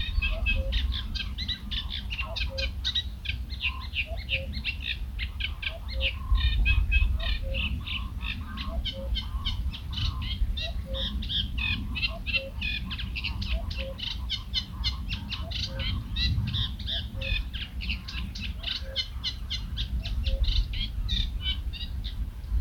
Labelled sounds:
Eurasian Reed Warbler (Acrocephalus scirpaceus)
- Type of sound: song